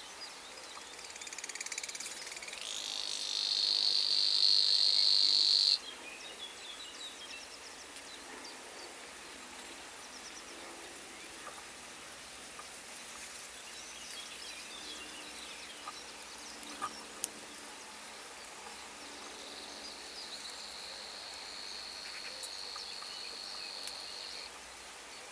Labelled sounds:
Savi's Warbler (Locustella luscinioides)